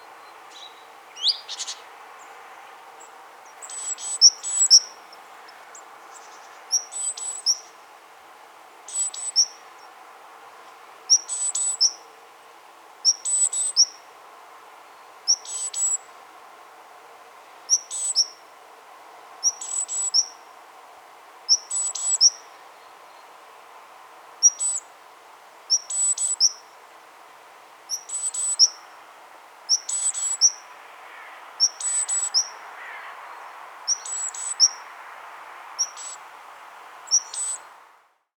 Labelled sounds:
Great Tit (Parus major)